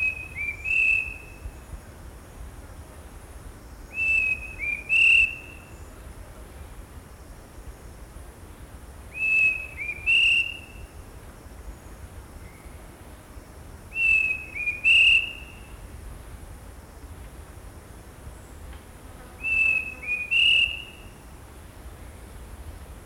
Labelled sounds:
Brush Cuckoo (Cacomantis variolosus)
- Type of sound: song